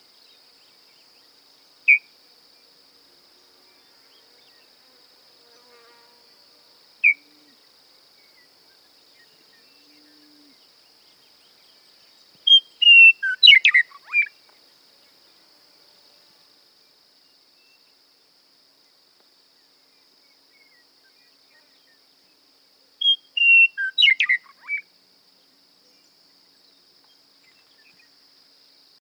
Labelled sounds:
Western Meadowlark (Sturnella neglecta)